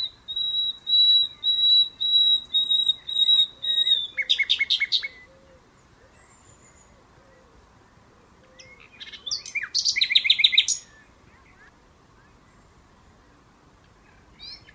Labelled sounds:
Common Nightingale (Luscinia megarhynchos)
- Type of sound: song